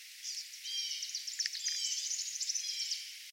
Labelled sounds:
Chipping Sparrow (Spizella passerina)
- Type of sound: song
- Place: Donnelley WMA, Colleton County, South Carolina, United States
- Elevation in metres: 10
- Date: 2016-03-16 14:00
- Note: High pass filter used to remove wind noise, 10 decibel gain. The bird was moving through the branches of a Water Oak ~4m above the ground. The tree was on the edge of a dovefield, dirt road, and Loblolly Pine plantation